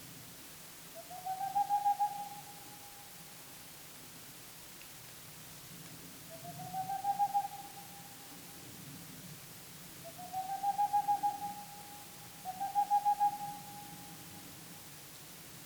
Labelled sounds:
Boreal Owl (Aegolius funereus)